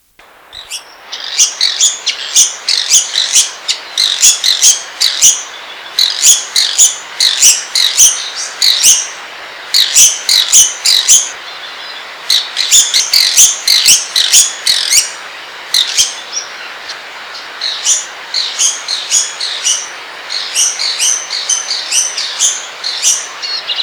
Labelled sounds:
Crested Ant Tanager (Habia cristata)
- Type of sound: call
- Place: Parque Regional Barbas-Bremen, Filandia, Quindio. Sector Barbas, Colombia
- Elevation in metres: 1800
- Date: 2008-01-18 11:20
- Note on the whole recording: OHM022B 2223. In mixed flock